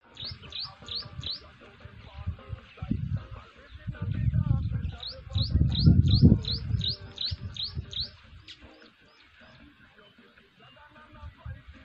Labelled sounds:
Tawny-flanked Prinia (Prinia subflava)
- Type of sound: call
- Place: Mandegee farm, oloitoktok, Kenya
- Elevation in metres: 1500
- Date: 2021-01-29 10:04